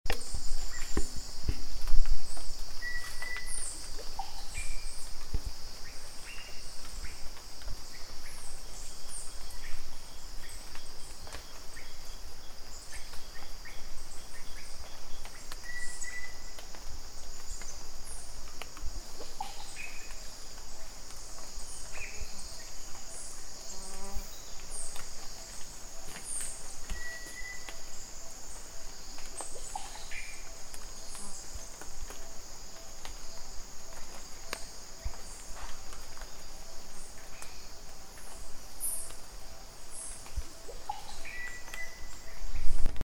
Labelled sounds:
Rufous-breasted Antthrush (Formicarius rufipectus)
- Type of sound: call
- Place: Pueblo Rico, Risaralda, Colombia
- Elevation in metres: 2000
- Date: 2017-01-27 13:00